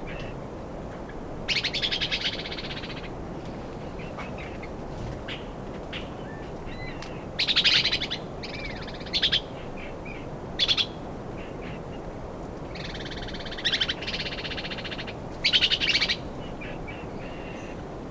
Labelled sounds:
Western Fire-eye (Pyriglena maura)